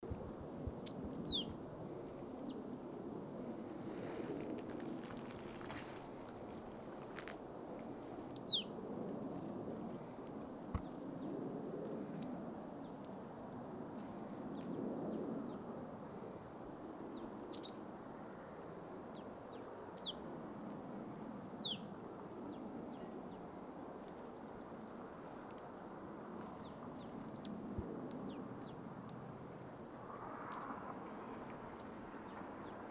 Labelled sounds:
Marsh Tit (Poecile palustris)
- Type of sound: call, song
- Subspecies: palustris
- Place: Ötz, Stubaier Alpen, Tirol, Austria
- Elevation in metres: 850
- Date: 2011-02-23 12:57